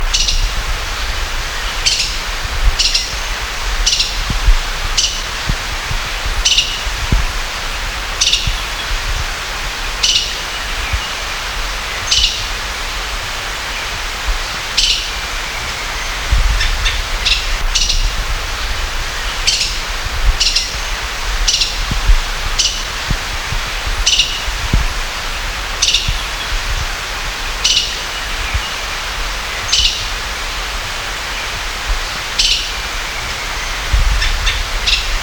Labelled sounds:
Yellow-streaked Greenbul (Phyllastrephus flavostriatus)
- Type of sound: alarm call
- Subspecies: uzungwensis
- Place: Ndundulu, Udzungwa Mts, Iringa Region, Tanzania
- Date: 1991-08-04
- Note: The subspecies in the Udzungwa should possible be given full species status. One sequence repeated twice